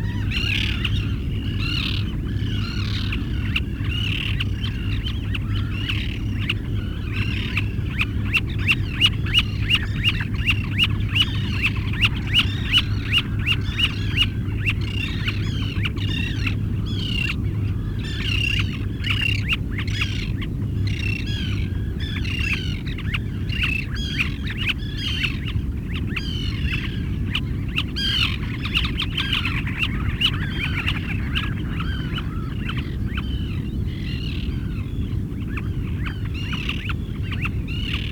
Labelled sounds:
Semipalmated Plover (Charadrius semipalmatus)
- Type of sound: call